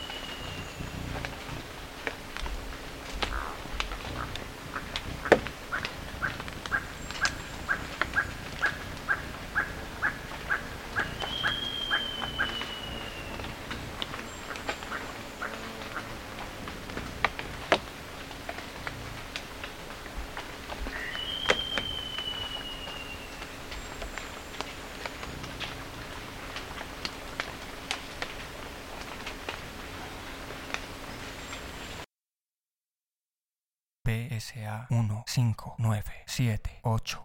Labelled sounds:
White-throated Toucanet (Aulacorhynchus albivitta)
- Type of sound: song